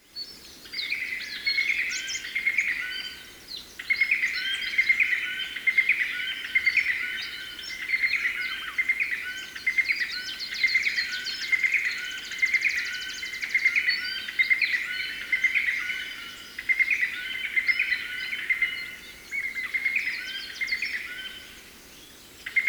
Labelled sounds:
Collared Grosbeak (Mycerobas affinis)
- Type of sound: song
- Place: Sindhupalchok (near Helambu), Bagmati, Central Region, Nepal
- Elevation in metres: 3500
- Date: 2013-03-25 10:00